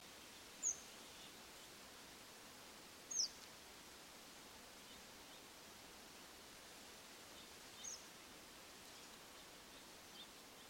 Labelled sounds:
Red Avadavat (Amandava amandava)
- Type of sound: call
- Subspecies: flavidiventris
- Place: Hatu Builico valley, Mount Ramelau, Timor-Leste, East Timor
- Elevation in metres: 1900
- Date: 2010-04-30 15:00